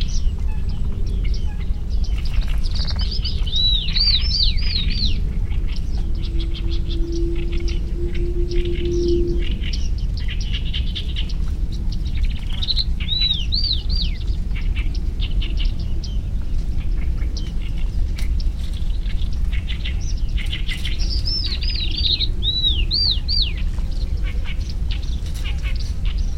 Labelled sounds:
Vinous-throated Parrotbill (Sinosuthora webbiana)
- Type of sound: song